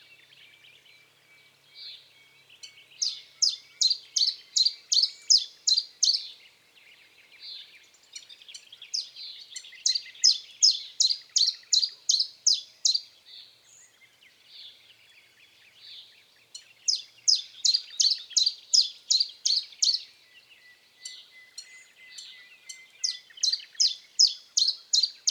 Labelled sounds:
Common Chiffchaff (Phylloscopus collybita)
- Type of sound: song